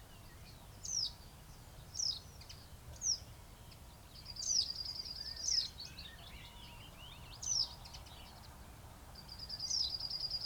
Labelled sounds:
Western Yellow Wagtail (Motacilla flava)